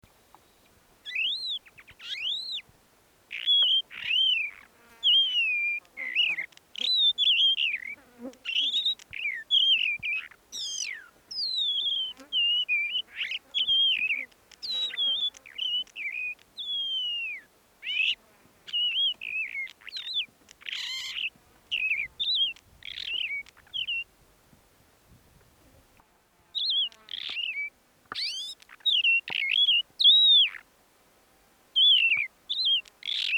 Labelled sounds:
Sooty Chat (Myrmecocichla nigra)
- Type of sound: song
- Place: Mara Triangle, Narok County, Kenya
- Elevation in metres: 1600
- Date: 2018-11-17 11:00